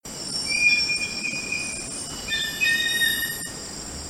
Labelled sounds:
Changeable Hawk-Eagle (Nisaetus cirrhatus)
- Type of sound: call
- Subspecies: limnaeetus
- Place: Ayer Hitam Forest Reserve, Puchong, Selangor, Malaysia
- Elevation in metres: 50
- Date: 2021-04-17 12:04